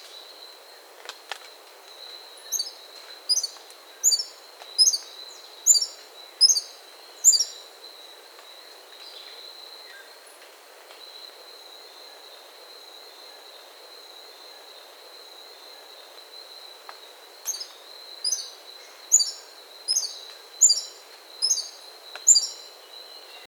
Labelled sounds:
Streak-necked Flycatcher (Mionectes striaticollis)
- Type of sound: song